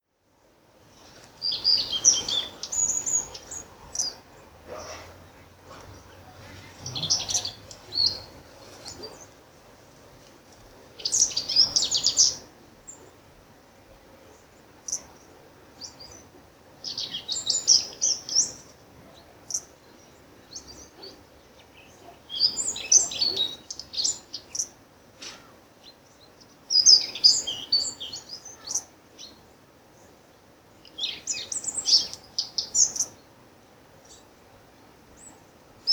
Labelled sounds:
Common Redstart (Phoenicurus phoenicurus)
- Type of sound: song
- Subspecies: samamisicus
- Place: Mestia, Samegrelo-Zemo Svaneti, Georgia
- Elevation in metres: 1400
- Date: 2014-09-03 07:00
- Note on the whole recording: record with samsung S4 + tape a talk appli + audacity